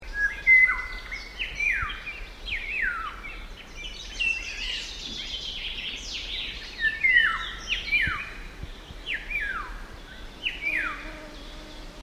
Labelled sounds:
Eurasian Golden Oriole (Oriolus oriolus)
- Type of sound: duet, song
- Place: Biebrza Marshes, Poland
- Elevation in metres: 110
- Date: 2008-06-04 19:37
- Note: Duet song of two males. Together on the locality minimum 3-4 males and 2 females